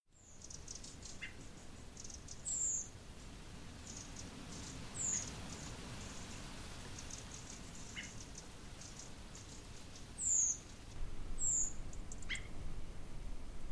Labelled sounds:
Redwing (Turdus iliacus)
- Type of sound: call
- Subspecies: coburni
- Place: Inishbofin, County Galway, Ireland
- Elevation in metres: 20
- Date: 2016-10-20 15:00
- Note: On a day of northwest wind several groups of restless Redwings arrived on Inishbofin, west of the coast of County Galway. Barnacle Geese arrived at the same time. The conjunction of wind and geese pointed to the Redwings being from Iceland, hence referable to the subspecies T.i.coburni. In fact, their plumage was - in my experience - also typical of Icelandic Redwings. They were heavily and extensively marked across all of the underparts; they looked more swarthy than European Redwings (their underparts seem 'muddier' at a distance) and they even looked bigger and more 'pugnacious'. The clip contains both the high-pitched 'zee' call [0:02; 0:04; 0:10] and a more conversational, sharp 'chack' that is reminiscent of Blackbird but shorter and sharper